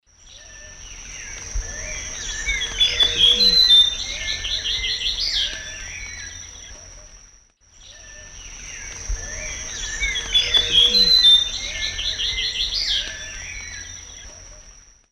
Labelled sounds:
Grey-and-gold Warbler (Myiothlypis fraseri)
- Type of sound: duet
- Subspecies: ochraceicrista
- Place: Guayas: Cerro Blanco, Ecuador
- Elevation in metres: 100